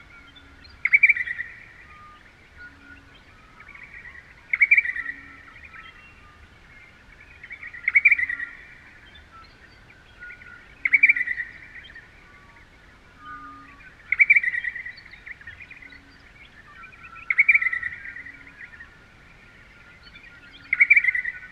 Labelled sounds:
Singing Honeyeater (Gavicalis virescens)
- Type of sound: song